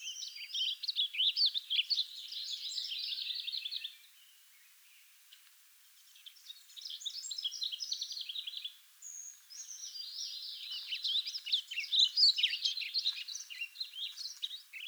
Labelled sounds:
Warbling Vireo (Vireo gilvus)
- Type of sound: subsong